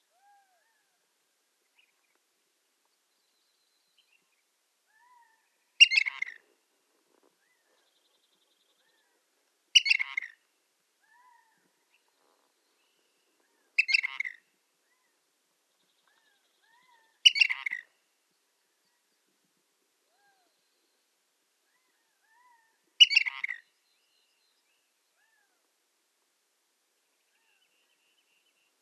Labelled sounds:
Ash-throated Flycatcher (Myiarchus cinerascens)